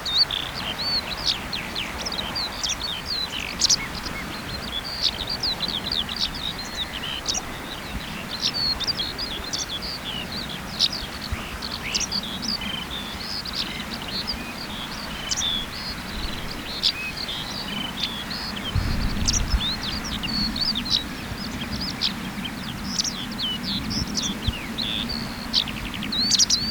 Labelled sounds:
White Wagtail (Motacilla alba)
- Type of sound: call